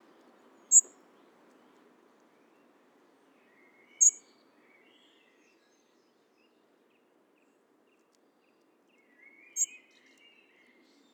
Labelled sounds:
European Robin (Erithacus rubecula)
- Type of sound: call
- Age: juvenile
- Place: Newcastle upon Tyne, Tyne and Wear, England, United Kingdom
- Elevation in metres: 90
- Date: 2005-05-24 16:00
- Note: recently fledged young